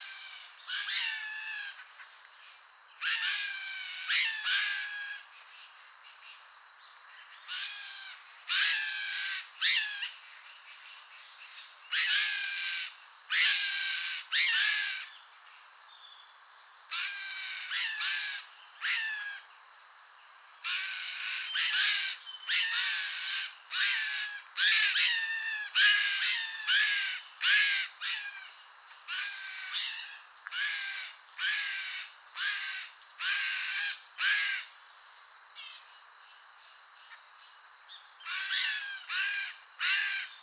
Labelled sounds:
Brown Jay (Psilorhinus morio)
- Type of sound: call
- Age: adult
- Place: UJAT Las Puertas, Centro, Tabasco, Mexico
- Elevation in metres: 10
- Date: 2023-11-15 7:49